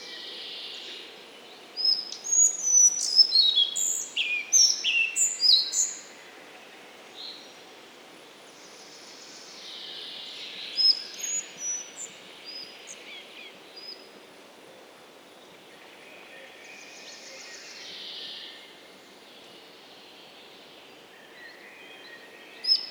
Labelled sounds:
Collared Flycatcher (Ficedula albicollis)
- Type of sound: song